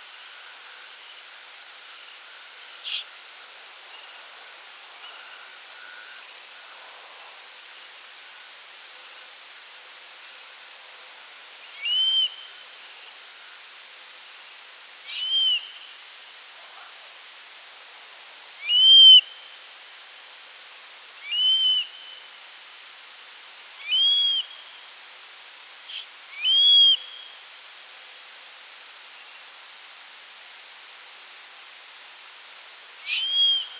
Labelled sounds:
Eurasian Stone-curlew (Burhinus oedicnemus)